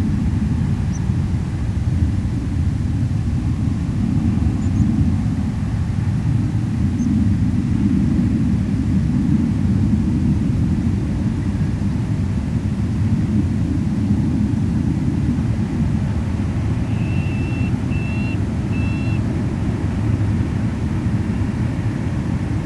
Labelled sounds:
Peregrine Falcon (Falco peregrinus)
- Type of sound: flight call